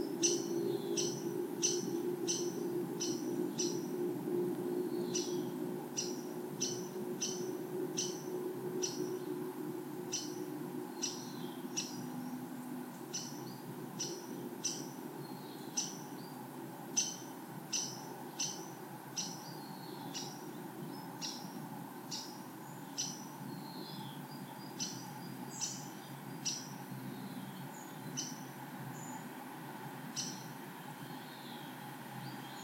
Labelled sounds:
Great Spotted Woodpecker (Dendrocopos major)
- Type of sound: alarm call